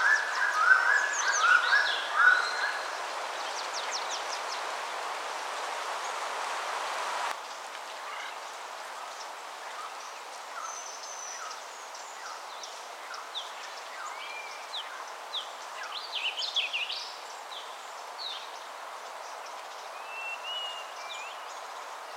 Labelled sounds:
Long-tailed Wood Partridge (Dendrortyx macroura)
- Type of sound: song